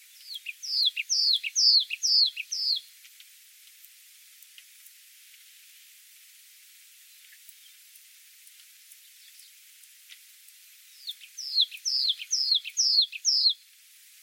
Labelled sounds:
Golden-breasted Bunting (Emberiza flaviventris)